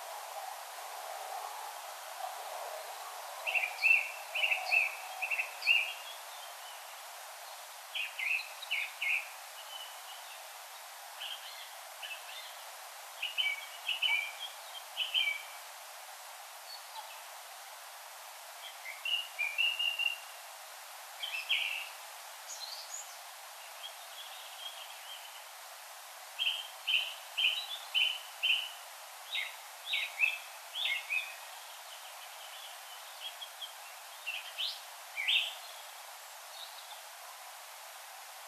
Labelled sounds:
Song Thrush (Turdus philomelos)
- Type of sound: song